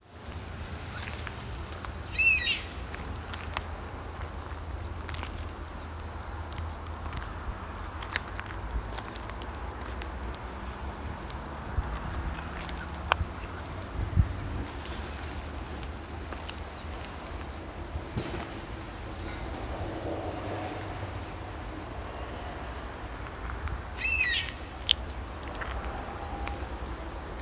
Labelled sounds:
Yellow-tailed Black Cockatoo (Zanda funerea)
- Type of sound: call
- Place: Miandetta, Devonport City Council, Tasmania, Australia
- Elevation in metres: 10
- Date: 2017-03-10 08:35